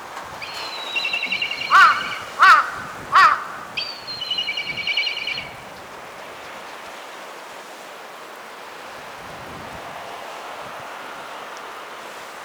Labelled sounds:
Black Kite (Milvus migrans)
- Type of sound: flight call
- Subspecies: lineatus
- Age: adult
- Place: Shunkunitai Nature Centre, Japan
- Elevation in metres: 20
- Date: 2023-12-17 15:45